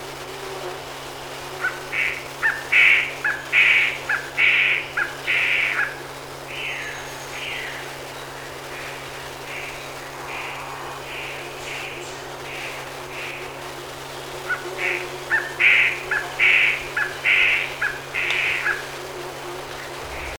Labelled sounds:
Grey Antbird (Cercomacra cinerascens)
- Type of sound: song